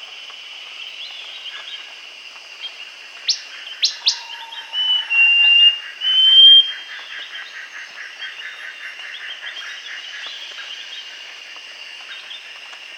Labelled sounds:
Scaly-crowned Babbler (Malacopteron cinereum)
- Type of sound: call